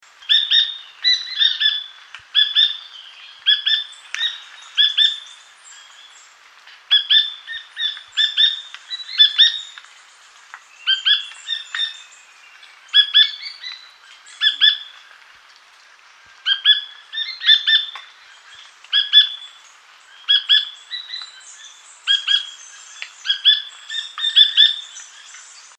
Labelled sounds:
Rufous Spinetail (Synallaxis unirufa)
- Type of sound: song
- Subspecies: meridana
- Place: Pico Humboldt Trail, Mérida, Venezuela
- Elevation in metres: 2500
- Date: 2009-02-07